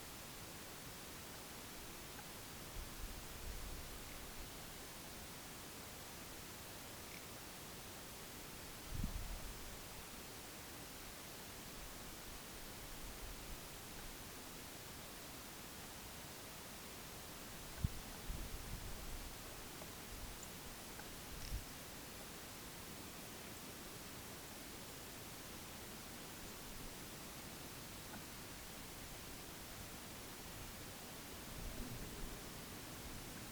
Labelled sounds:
Little Bustard (Tetrax tetrax)
- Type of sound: song